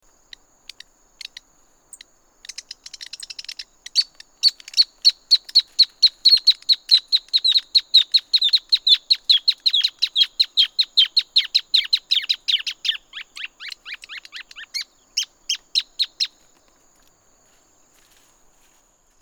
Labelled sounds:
'Mantaro Thornbird' (Phacellodomus tax)
- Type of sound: duet, song
- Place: Andamarca, Junin, Peru
- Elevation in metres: 2500
- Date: 2011-09-30 16:00
- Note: duet from a pair of birds close in some low scrub in response to playback